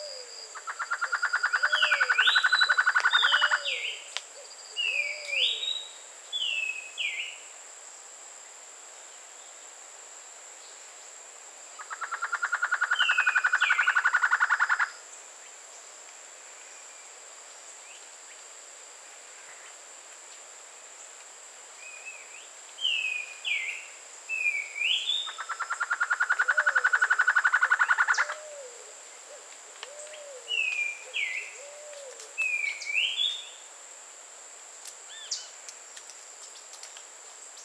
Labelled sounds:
Amazonian Antshrike (Thamnophilus amazonicus)
- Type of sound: song
- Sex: male
- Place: Reserva Natural Palmarí, Rio Javarí, AM, Brazil
- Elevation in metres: 80
- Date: 2020-10-13 06:30